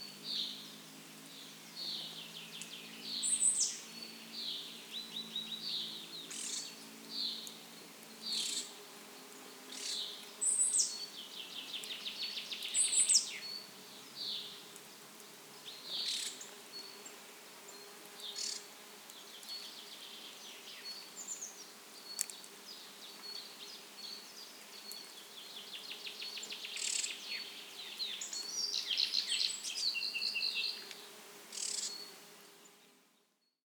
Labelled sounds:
Coal Tit (Periparus ater)
- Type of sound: call